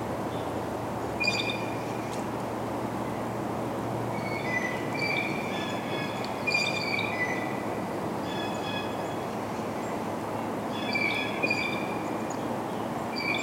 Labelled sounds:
Blue Jay (Cyanocitta cristata)
- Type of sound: song